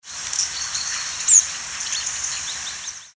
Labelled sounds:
Olive-backed Pipit (Anthus hodgsoni)
- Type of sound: flight call
- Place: Horns Båtvarv, Sweden
- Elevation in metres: 0
- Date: 2022-09-22 08:15